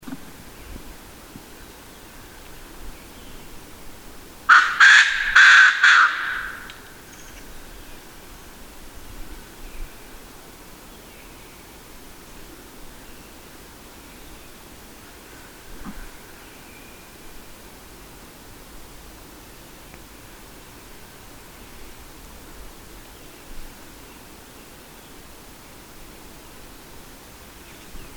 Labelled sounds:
Koklass Pheasant (Pucrasia macrolopha)
- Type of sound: call
- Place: Pangoot, Nainital, Uttarakhand, India
- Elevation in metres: 2400
- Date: 2013-10-20 06:00